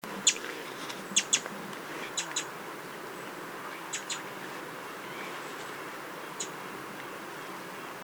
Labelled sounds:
Pacific Wren (Troglodytes pacificus)